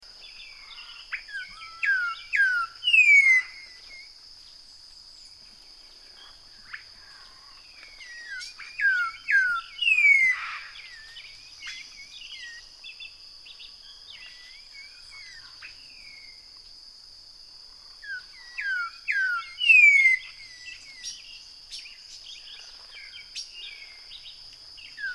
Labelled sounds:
Blue-grey Saltator (Saltator coerulescens)
- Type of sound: song
- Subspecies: azarae
- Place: Wildsumaco, 5km NW Guagua Sumaco, Napo, Ecuador
- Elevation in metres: 1300
- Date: 2011-01-25 17:50